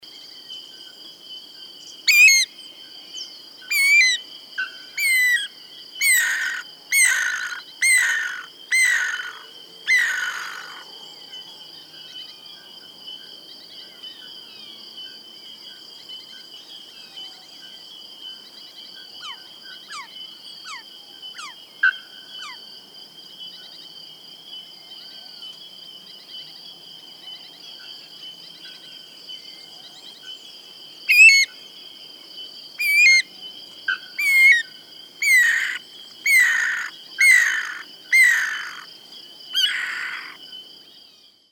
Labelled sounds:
Guira Cuckoo (Guira guira)
- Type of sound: call, song
- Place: Reserva Volta Velha, Itapoá, SC, Brazil
- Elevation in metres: 10
- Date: 2002-08-29 16:55
- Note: Same place. Single bird perched, first on a fence post and then on the roof of a shed